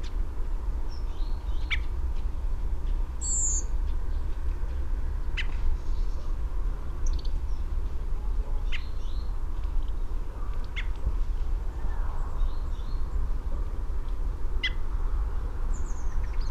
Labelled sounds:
Redwing (Turdus iliacus)